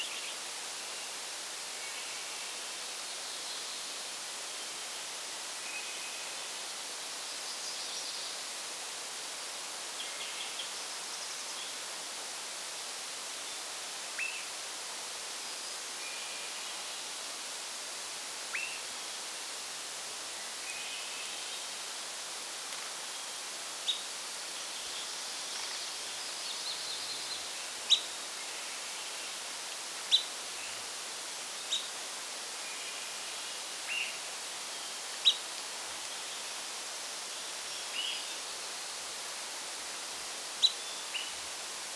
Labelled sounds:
Swainson's Thrush (Catharus ustulatus)
- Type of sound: call
- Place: Bear Springs, Wasco County, Oregon, United States
- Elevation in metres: 950
- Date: 2020-06-11 13:15